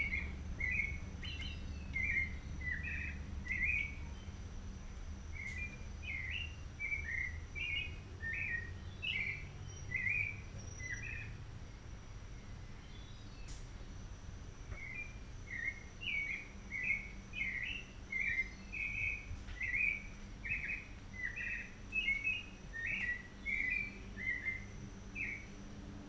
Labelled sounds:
Pale-vented Thrush (Turdus obsoletus)
- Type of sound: song